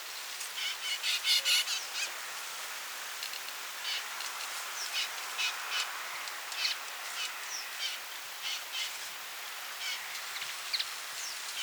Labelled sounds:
Common Linnet (Linaria cannabina)
- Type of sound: call